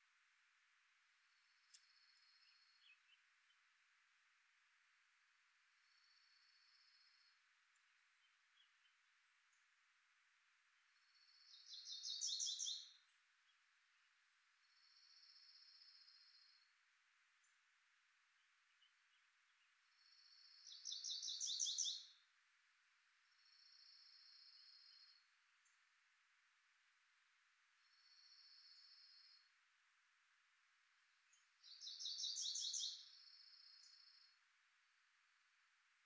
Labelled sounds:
MacGillivray's Warbler (Geothlypis tolmiei)
- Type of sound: song